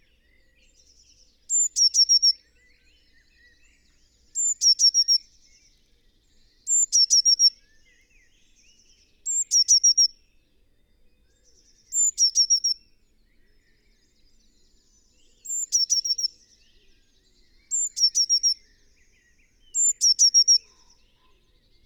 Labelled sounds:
Eurasian Blue Tit (Cyanistes caeruleus)
- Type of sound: song